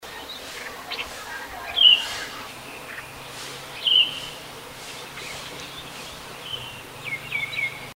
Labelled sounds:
Sooty-headed Bulbul (Pycnonotus aurigaster)
- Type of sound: song
- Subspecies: schauenseei
- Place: Muang Sing Historical Park, Kanchanaburi, Thailand
- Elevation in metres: 50
- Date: 2012-01-26
- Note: several birds moving about the ruins